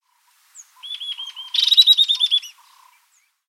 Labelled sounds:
Spectacled Weaver (Ploceus ocularis)
- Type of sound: call
- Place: Sibuya Private Reserve, Port Alfred, Western District, Eastern Cape, South Africa
- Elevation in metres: 40
- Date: 2017-06-26 09:21
- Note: Pair calling from top of low tree